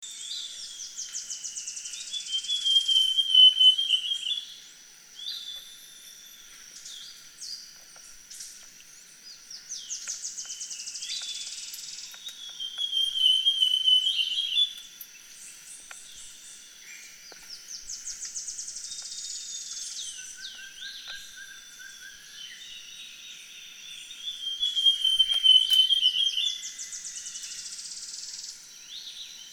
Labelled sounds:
Amazonian Grosbeak (Cyanoloxia rothschildii)
- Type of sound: song
- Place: Purus River, Boca do Acre, State of Amazonas, Brazil
- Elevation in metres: 150
- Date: 2017-07-23 07:30